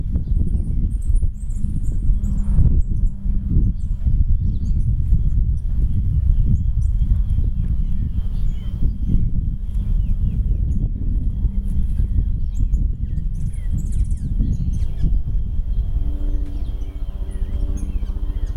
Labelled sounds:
Plain-colored Tanager (Tangara inornata)
- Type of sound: song
- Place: Radisson Summit Hotel & Golf, Panama
- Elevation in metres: 110
- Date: 2017-04-12 08:30
- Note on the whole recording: Several Plain-colored Tanagers were foraging about 4 m above my head. The many little twittering songs (e.g., 0:01, 0:13, 0:19, 0:22, 1:00 for 9 sec) are from the tanagers. The two stronger twittering songs are from Blue-grey Tanager (0:29) and Tropical Kingbird (0:30). Lots of noise from wind and a passing helicopter